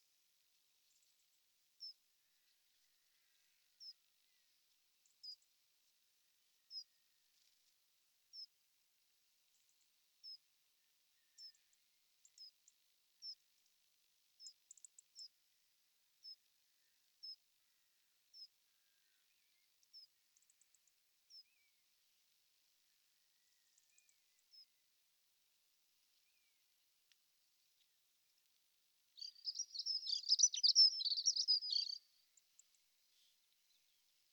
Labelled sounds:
Dunnock (Prunella modularis)
- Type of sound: song